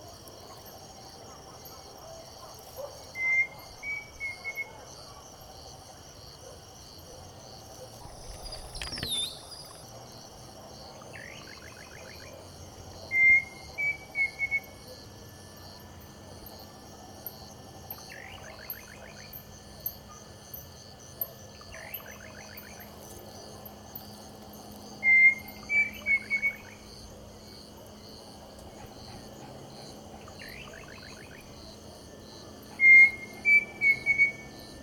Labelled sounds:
Pavonine Cuckoo (Dromococcyx pavoninus)
- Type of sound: song